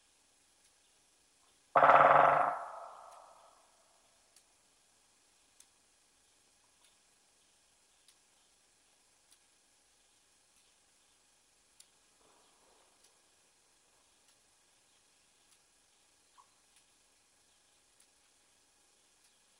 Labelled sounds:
Great Spotted Woodpecker (Dendrocopos major)